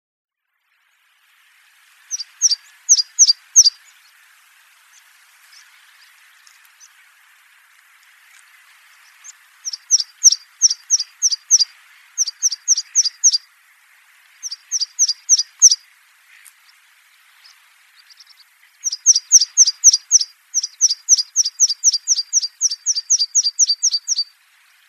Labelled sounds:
Meadow Pipit (Anthus pratensis)
- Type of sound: flight call, song
- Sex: male
- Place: Biervliet, Terneuzen, Zeeland, Netherlands
- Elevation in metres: 0
- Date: 2011-04-16 15:00
- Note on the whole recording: Laatste stuk van de opname was ik dichterbij de Graspieper Last piece closer to the bird Locatie: Biervliet, westerschelde dijk